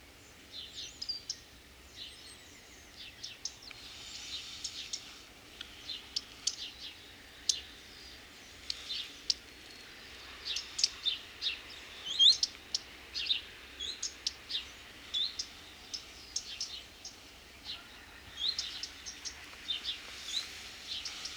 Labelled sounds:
Common Redstart (Phoenicurus phoenicurus)
- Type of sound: call, flight call
- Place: Arrondissement d'Arles (near Arles), Bouches-du-Rhone, Provence-Alpes-Côte d'Azur, France
- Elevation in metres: 0
- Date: 2023-04-10 08:30